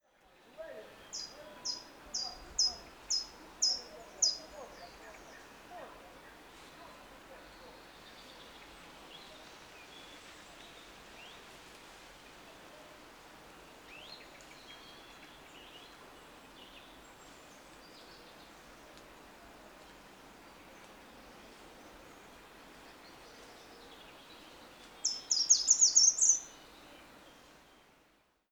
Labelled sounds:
Short-toed Treecreeper (Certhia brachydactyla)
- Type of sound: song
- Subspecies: mauritanica
- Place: Feija National Park, Ain Draham, Jendouba, Tunisia
- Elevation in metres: 750
- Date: 2015-05-12 19:00